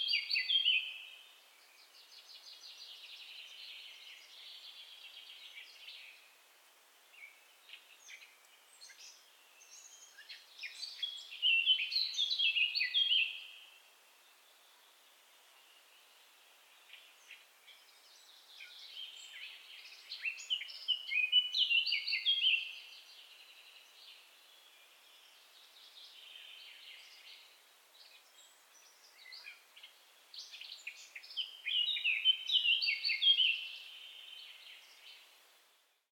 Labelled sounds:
Eurasian Blackcap (Sylvia atricapilla)
- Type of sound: song